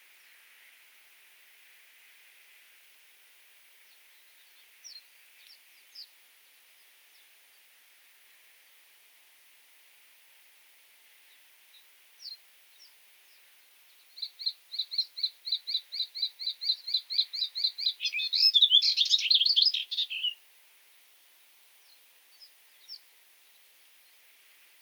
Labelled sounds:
Melodious Warbler (Hippolais polyglotta)
- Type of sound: song